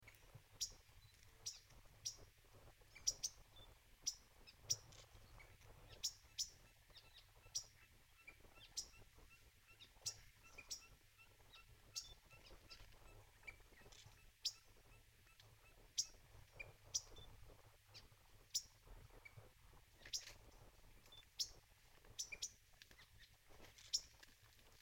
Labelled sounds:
Rose-bellied Bunting (Passerina rositae)
- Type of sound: alarm call, call
- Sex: female
- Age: adult
- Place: Canal Principal, Juchitán de Zaragoza, Oaxaca, Mexico
- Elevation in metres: 70
- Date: 2021-12-18 08:00
- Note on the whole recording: Response to Glaucidium brasilianum